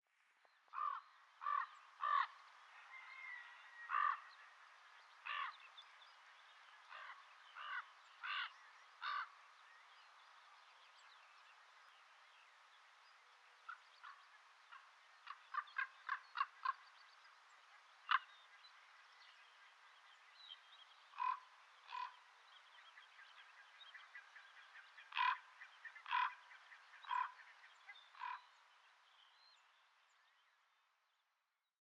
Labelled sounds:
Northern Raven (Corvus corax)
- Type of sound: call, song
- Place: Burgh-Haamstede, Schouwen-Duiveland, Zeeland, Netherlands
- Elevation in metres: 10
- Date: 2022-04-30 06:59